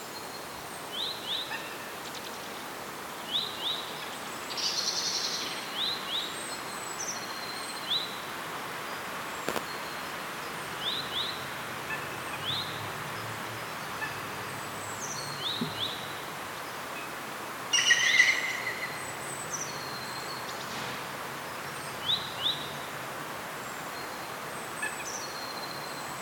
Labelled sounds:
Northern Goshawk (Accipiter gentilis)